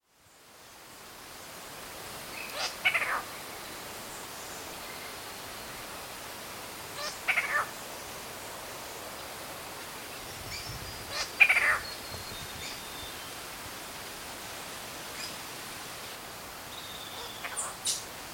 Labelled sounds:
Squirrel Cuckoo (Piaya cayana)
- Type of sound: call
- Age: adult
- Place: Ouro Preto, Minas Gerais, Brazil
- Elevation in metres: 0
- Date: 2020-03-15 08:00